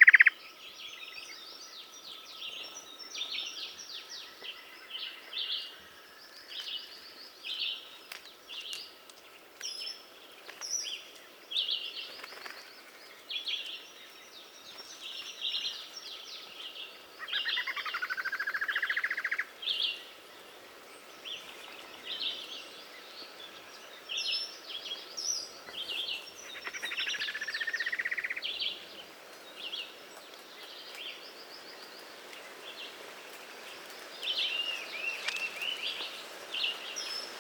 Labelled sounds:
Pectoral Antwren (Herpsilochmus pectoralis)
- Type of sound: song